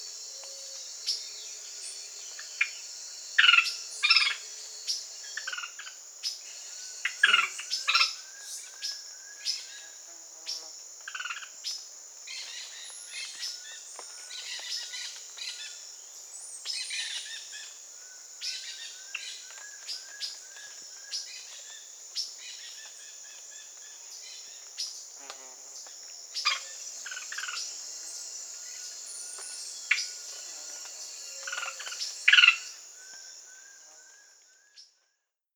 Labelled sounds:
Rusty-fronted Tody-Flycatcher (Poecilotriccus latirostris)
- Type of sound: call
- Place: Reserva Natural Palmarí, Rio Javarí, AM, Brazil
- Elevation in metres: 80
- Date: 2018-09-16 08:00